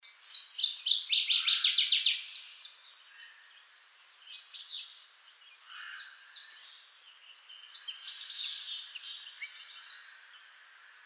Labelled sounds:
Northern Waterthrush (Parkesia noveboracensis)
- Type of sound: song
- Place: Trout Creek, Wells Gray Provincial Park, British Columbia, Canada
- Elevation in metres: 700
- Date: 2014-06-28 08:26